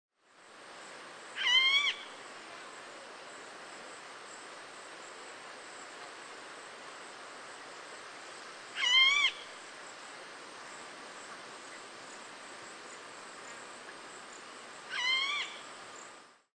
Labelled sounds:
Golden-tailed Woodpecker (Campethera abingoni)
- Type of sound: call
- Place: Mahango Game reserve, Namibia
- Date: 2016-11-18 12:00